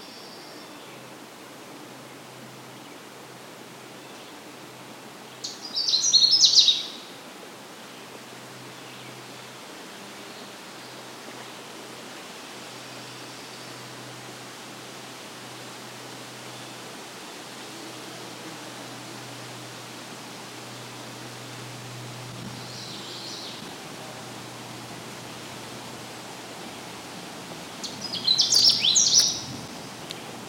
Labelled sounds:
Canada Warbler (Cardellina canadensis)
- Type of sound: song